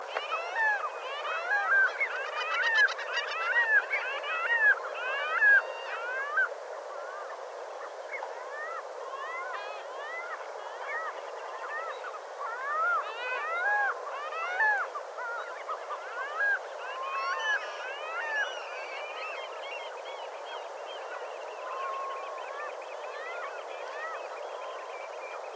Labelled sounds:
Parasitic Jaeger (Stercorarius parasiticus)
- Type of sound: call, flight call
- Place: Brensholmenmyra, Tromsø, Troms, Norway
- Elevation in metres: 40
- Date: 2016-05-26 23:30
- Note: Zoom H5 - Telinga stereo